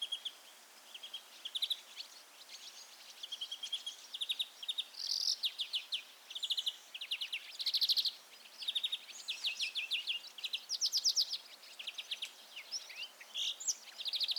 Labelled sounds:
European Greenfinch (Chloris chloris)
- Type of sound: song